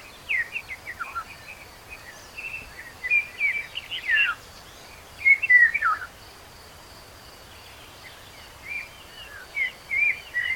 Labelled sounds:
Eurasian Golden Oriole (Oriolus oriolus)
- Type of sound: song